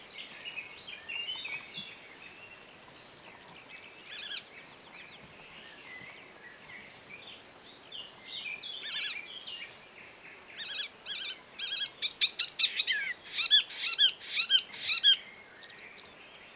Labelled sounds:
Icterine Warbler (Hippolais icterina)
- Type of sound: song